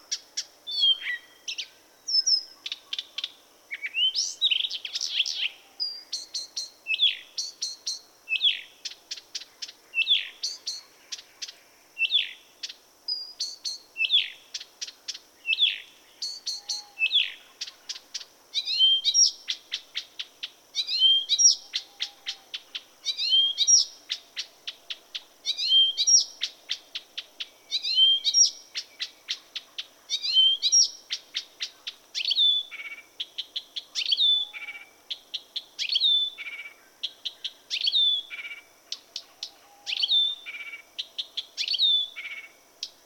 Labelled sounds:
Blyth's Reed Warbler (Acrocephalus dumetorum)